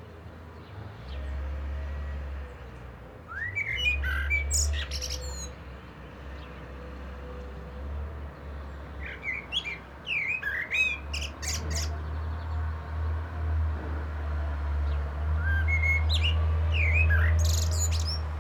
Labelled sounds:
Common Blackbird (Turdus merula)
- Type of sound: song